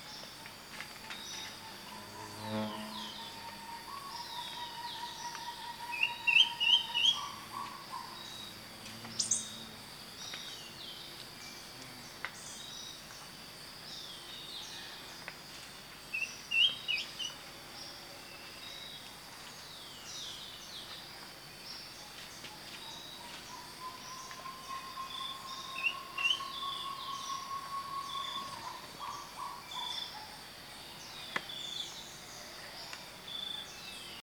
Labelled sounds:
Grey-throated Leaftosser (Sclerurus albigularis)